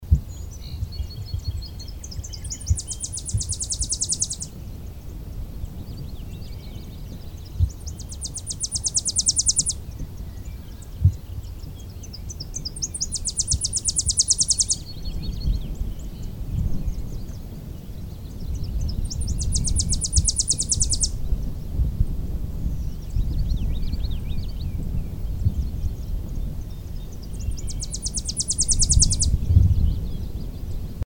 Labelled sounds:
Tennessee Warbler (Leiothlypis peregrina)
- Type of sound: song
- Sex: male
- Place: Heald Street Orchard, Pepperell, Middlesex County, Massachusetts, United States
- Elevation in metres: 130
- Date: 2017-05-27 10:00